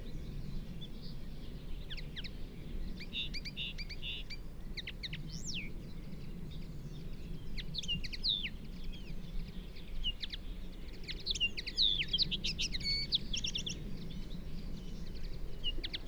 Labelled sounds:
Common Linnet (Linaria cannabina)
- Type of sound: song
- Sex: male
- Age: adult
- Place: VIELSALM Route de Saint-Vith (near Vielsalm), Luxembourg, Région Wallonne, Belgium
- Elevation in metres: 360
- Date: 2023-05-09 11:00